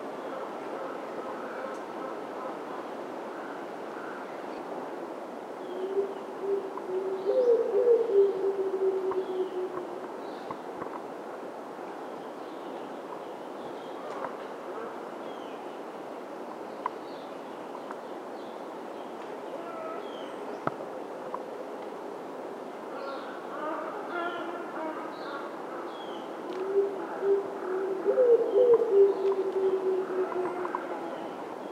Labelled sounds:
Eastern Bronze-naped Pigeon (Columba delegorguei)
- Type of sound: song